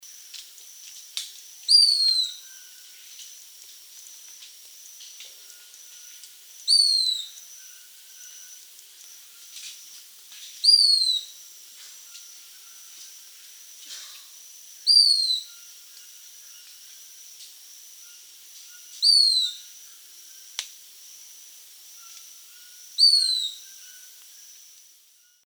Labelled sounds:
Cinnamon Neopipo (Neopipo cinnamomea)
- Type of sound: call
- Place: Pousada Thaimaçu. Rio São Benedito, Brazil
- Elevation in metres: 180
- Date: 2003-04-08 7:30
- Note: Campinarana